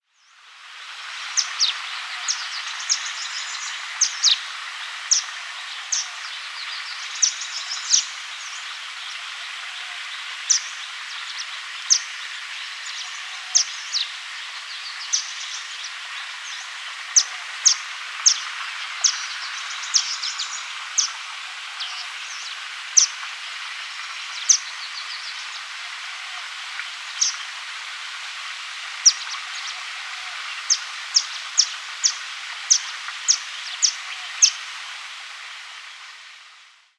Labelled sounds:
Rufescent Prinia (Prinia rufescens)
- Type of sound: call
- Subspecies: beavani
- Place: Pha Chong Sai, Muang Yai, Wiang Kaen District, Chiang Rai, Thailand
- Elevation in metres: 535
- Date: 2023-01-21 13:56